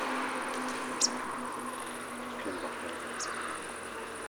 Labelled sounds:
White Wagtail (Motacilla alba)
- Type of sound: flight call
- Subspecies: alba
- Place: Staubecken Schadebach, Sachsen, Germany
- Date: 2016-07-09
- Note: 1CY